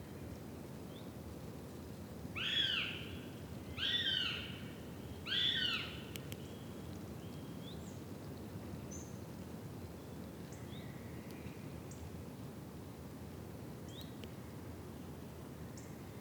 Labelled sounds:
Northern Goshawk (Accipiter gentilis)